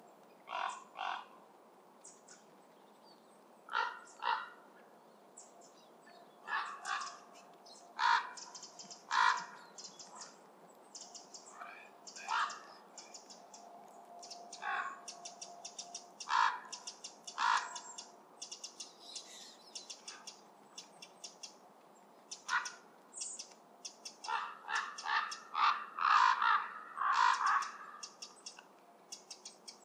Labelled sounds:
Northern Raven (Corvus corax)
- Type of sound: call
- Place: Dahme-Spreewald (near Heidesee), Brandenburg, Germany
- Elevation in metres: 40
- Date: 2021-11-28 08:45